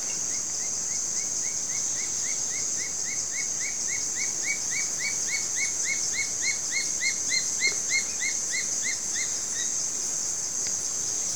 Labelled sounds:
Rusty-breasted Nunlet (Nonnula rubecula)
- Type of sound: call
- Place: Ribeirão João Leite - Goiânia, GO, Brazil
- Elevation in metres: 850
- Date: 2017-02-26 05:00